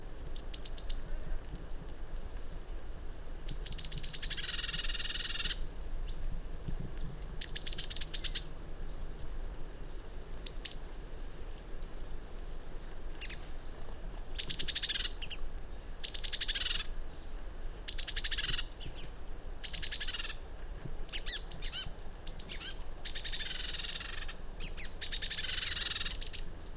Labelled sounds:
Bridled Titmouse (Baeolophus wollweberi)
- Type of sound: call, song
- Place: San Augustin Etla, camino al bosque, Mexico
- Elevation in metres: 1900
- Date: 2017-01-01 07:30
- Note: wildtronics mono amplified DR05 equipment handled